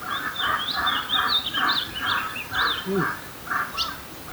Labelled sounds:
Ultramarine Grosbeak (Cyanoloxia brissonii)
- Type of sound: song
- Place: Estrada Cruzeiro-Brejal km 10, Petrópolis, Rio de Janeiro, Brazil
- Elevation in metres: 950
- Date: 2022-08-13 11:30